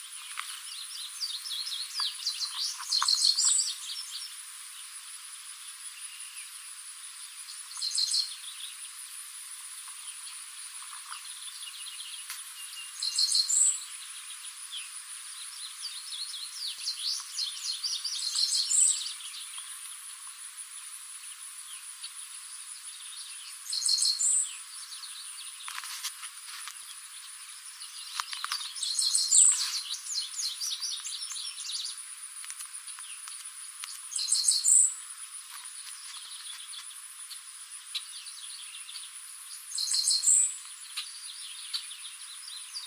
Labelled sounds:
Dickcissel (Spiza americana)
- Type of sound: song